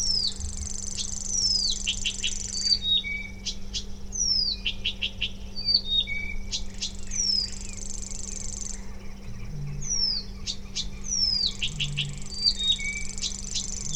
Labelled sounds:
Common Grasshopper Warbler (Locustella naevia)
- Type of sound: song